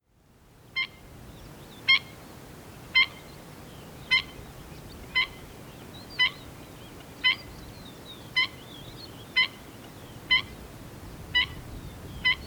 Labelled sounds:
Black-winged Stilt (Himantopus himantopus)
- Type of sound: call
- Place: Salinas da Ribeira do Almargem, Tavira, Faro, Portugal
- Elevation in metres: 0
- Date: 2020-05-09 09:49